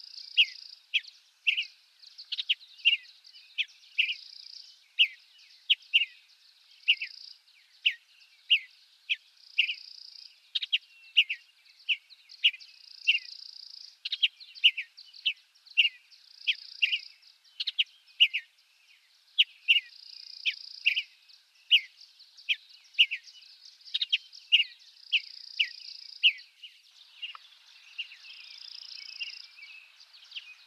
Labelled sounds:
Western Bluebird (Sialia mexicana)
- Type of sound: dawn song